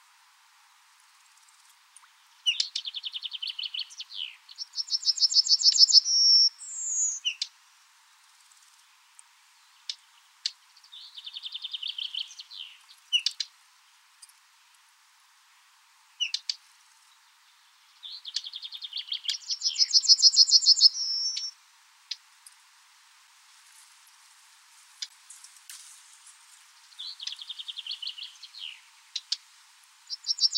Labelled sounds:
Whinchat (Saxicola rubetra)
- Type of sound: call